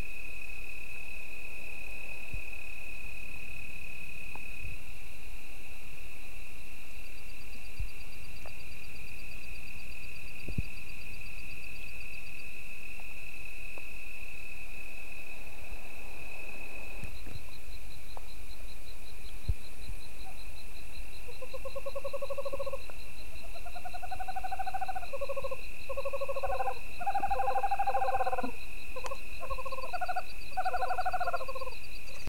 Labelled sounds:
Western Screech Owl (Megascops kennicottii)
- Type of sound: song